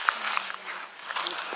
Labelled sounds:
Speckle-fronted Weaver (Sporopipes frontalis)
- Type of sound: flight call
- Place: Jemma Valley, Ethiopia
- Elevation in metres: 1500
- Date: 2018-11-26 10:30